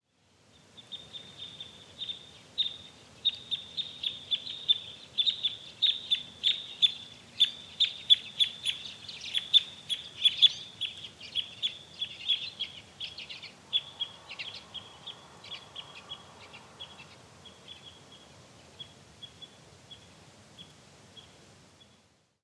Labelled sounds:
Parrot Crossbill (Loxia pytyopsittacus)
- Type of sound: flight call
- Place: Degersjön, Umeå Municipality, Västerbottens län, Sweden
- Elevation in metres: 50
- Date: 2024-03-06 12:30